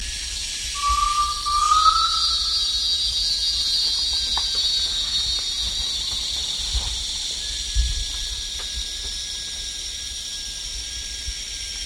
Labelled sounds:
Bornean Peacock-Pheasant (Polyplectron schleiermacheri)
- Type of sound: song
- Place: Sungai Wain Protection Forest, East Kalimantan, Borneo, Indonesia
- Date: 2001-12-18
- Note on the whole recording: Previously published on AVoCet as AV5524. Certainty: 100%. ID determined by: not specifically indicated; matches XC cuts. GPS: xeno-canto